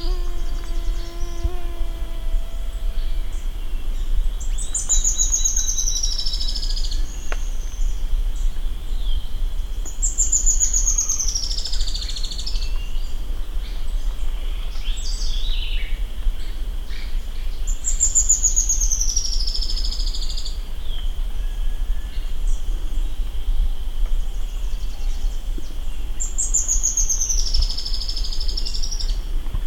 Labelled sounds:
Ash-browed Spinetail (Cranioleuca curtata)
- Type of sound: song